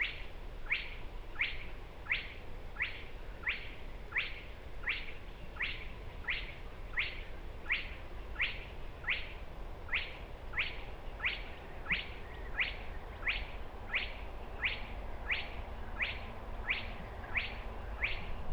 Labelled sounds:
Spotted Crake (Porzana porzana)
- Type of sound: song